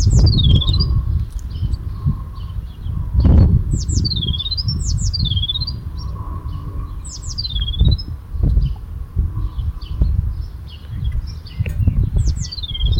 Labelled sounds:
Eurasian Blue Tit (Cyanistes caeruleus)